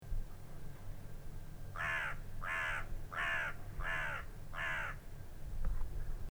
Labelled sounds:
Carrion Crow (Corvus corone)
- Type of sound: call
- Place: Great Britain (near Oakham), Rutland, England, United Kingdom
- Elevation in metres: 110
- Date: 2021-01-25 07:00
- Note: Series of five calls, possibly functioning as song; the first bird to vocalise before dawn on a snowy morning